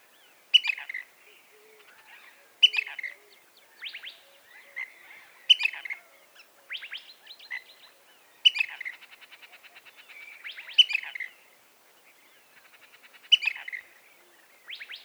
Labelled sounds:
Ash-throated Flycatcher (Myiarchus cinerascens)
- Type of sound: dawn song